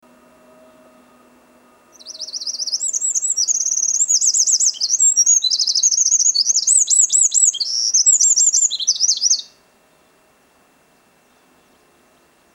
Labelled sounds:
Eurasian Wren (Troglodytes troglodytes)
- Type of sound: song
- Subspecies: idius
- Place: Wuling Shan Nature Reserve, Hebei Province, China
- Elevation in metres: 1800
- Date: 2005-08-02 17:30
- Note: Singing close to the ground by an overhang of a track-side bank